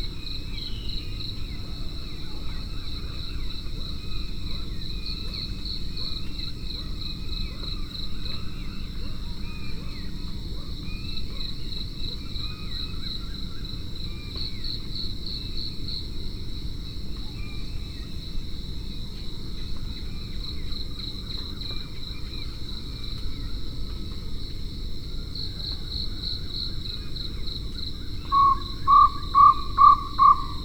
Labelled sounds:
Jungle Owlet (Glaucidium radiatum)
- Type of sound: call